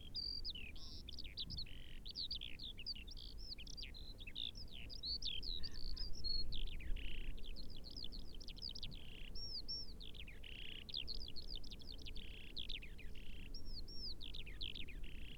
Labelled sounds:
Eurasian Skylark (Alauda arvensis)
- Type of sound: song